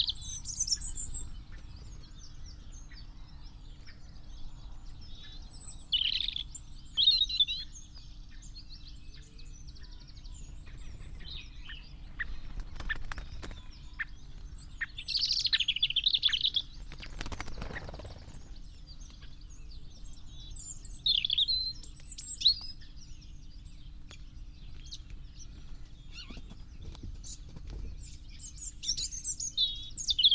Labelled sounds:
European Robin (Erithacus rubecula)
- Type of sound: song